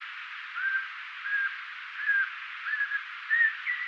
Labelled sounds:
Eurasian Pygmy Owl (Glaucidium passerinum)
- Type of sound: call
- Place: Siebentischwald, Augsburg, Bavarian Swabia, Bavaria, Germany
- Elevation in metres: 495
- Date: 2012-10-29
- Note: "scale" -- in mixed forest -- sound was trapped habi: 'HoBuWe -befor.pfa-IN 2'